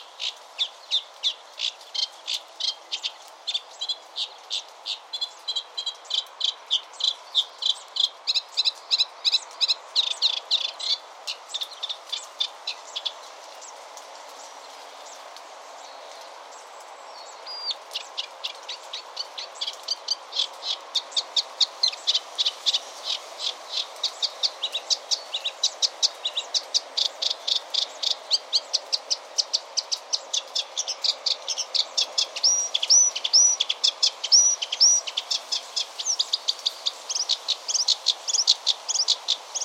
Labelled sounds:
Eurasian Reed Warbler (Acrocephalus scirpaceus)
- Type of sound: song